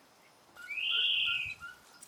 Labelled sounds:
Yellow-bellied Elaenia (Elaenia flavogaster)
- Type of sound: call
- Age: adult
- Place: Parque Estadual Altamiro de Moura Pacheco, Goianápolis, Goiás, Brazil
- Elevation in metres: 800
- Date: 2022-08-13 9:32